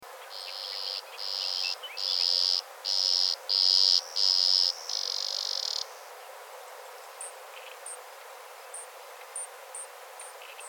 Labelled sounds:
Clay-colored Sparrow (Spizella pallida)
- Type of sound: call, song
- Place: Arrowwood NWR, Stutsman Co., North Dakota, United States
- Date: 2007-06-14 16:15